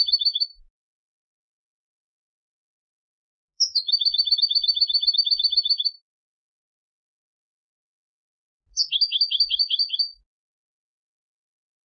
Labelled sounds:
European Goldfinch (Carduelis carduelis)
- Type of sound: song